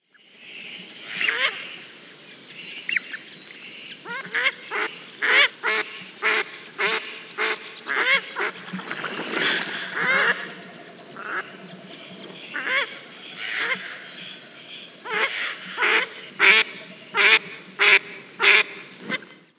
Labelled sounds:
Grey Teal (Anas gracilis)
- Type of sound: call
- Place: Congelin Dam, Dryandra Woodland, Western Australia, Australia
- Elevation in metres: 280
- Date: 2017-07-25 07:30
- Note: Variety of 'quack' type calls